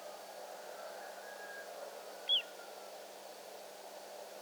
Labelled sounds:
Little Ringed Plover (Charadrius dubius)
- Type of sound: flight call, nocturnal flight call
- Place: Aljarafe (near Sanlúcar la Mayor), Sevilla, Andalucía, Spain
- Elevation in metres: 140
- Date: 2024-03-07 04:10
- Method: in the hand